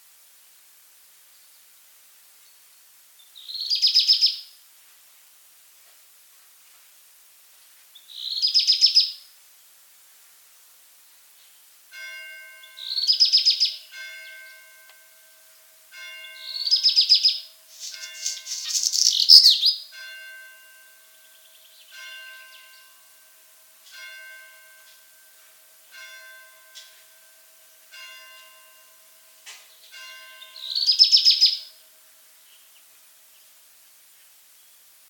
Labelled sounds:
Black Redstart (Phoenicurus ochruros)
- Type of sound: song
- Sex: male
- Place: Aspiran, Hérault, Occitanie, France
- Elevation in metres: 80
- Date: 2020-03-18 08:30